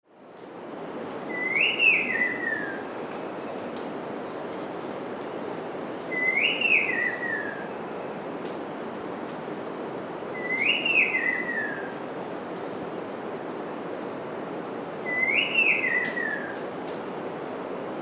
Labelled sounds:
Slate-colored Grosbeak (Saltator grossus)
- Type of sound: song
- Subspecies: grossus
- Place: ACM Riberas del Zamora, Limón Indanza, Morona Santiago, Ecuador
- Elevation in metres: 650
- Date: 2014-01-21 06:15